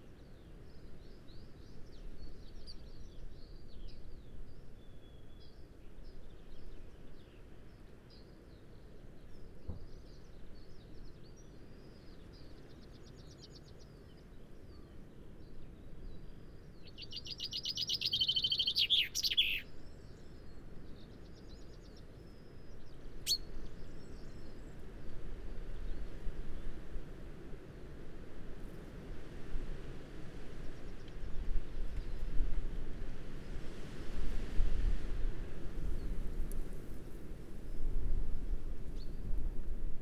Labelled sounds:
Common Chaffinch (Fringilla coelebs)